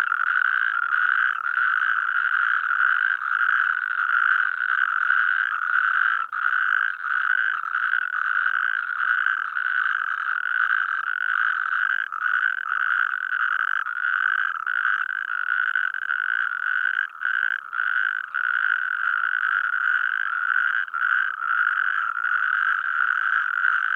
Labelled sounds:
Natterjack Toad (Epidalea calamita)
- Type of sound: advertisement call